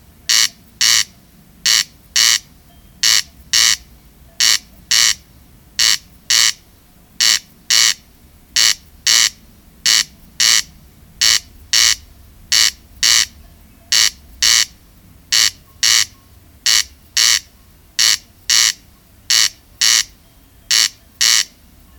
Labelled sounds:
Corn Crake (Crex crex)
- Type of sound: song